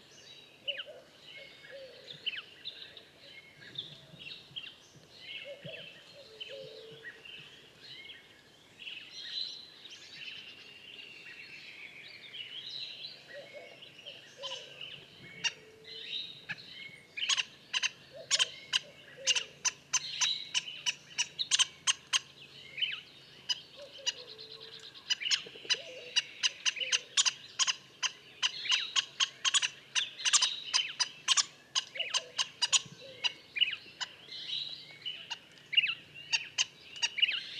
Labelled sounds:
Pale-billed Woodpecker (Campephilus guatemalensis)
- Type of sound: call